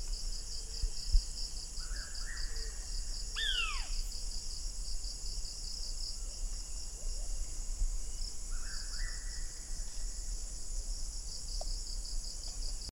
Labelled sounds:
Elegant Pitta (Pitta elegans)